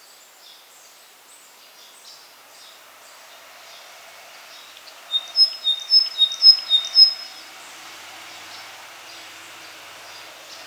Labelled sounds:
Forest Wagtail (Dendronanthus indicus)
- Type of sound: song